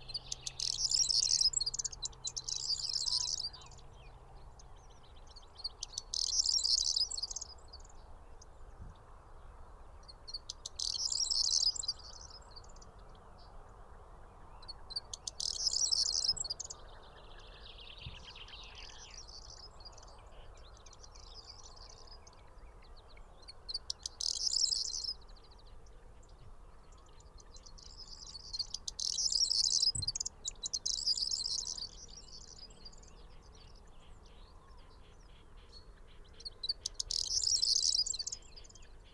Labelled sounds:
Corn Bunting (Emberiza calandra)
- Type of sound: song